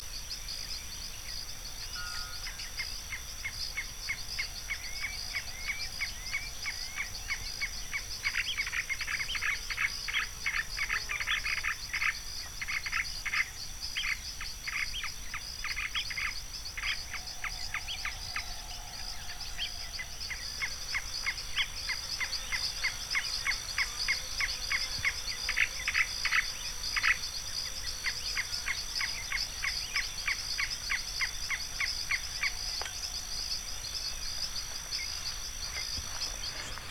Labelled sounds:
Southern White-fringed Antwren (Formicivora grisea)